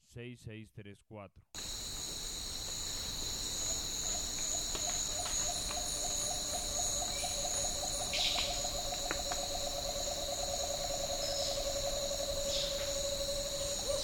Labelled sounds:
Striated Antthrush (Chamaeza nobilis)